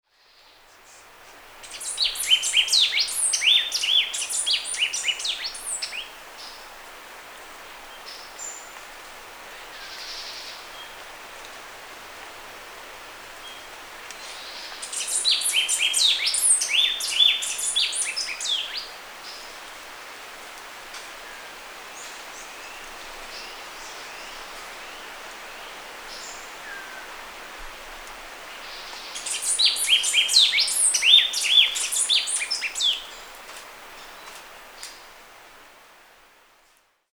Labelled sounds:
Grey-headed Tanager (Eucometis penicillata)
- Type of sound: canto
- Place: Várzeas da Balsa, Brazil
- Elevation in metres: 55
- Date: 2018-07-10 09:40